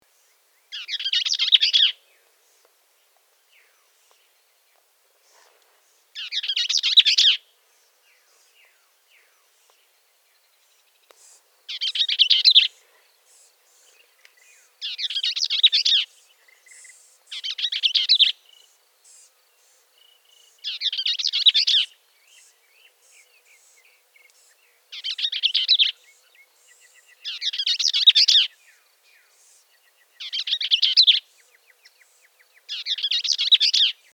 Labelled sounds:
Bell's Vireo (Vireo bellii)
- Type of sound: song
- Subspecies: medius
- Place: United States Blue Creek, Big Bend Naitonal Park, Brewster Co., Texas, United States
- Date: 2009-05-17 09:45